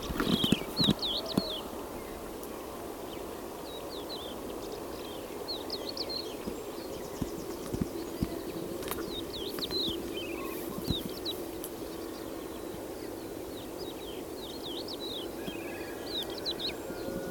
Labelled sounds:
Crested Lark (Galerida cristata)
- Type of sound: song
- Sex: male
- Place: Saint-Denis-d'Anjou, Mayenne, Pays de la Loire, France
- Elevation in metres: 40
- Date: 2021-03-30 08:00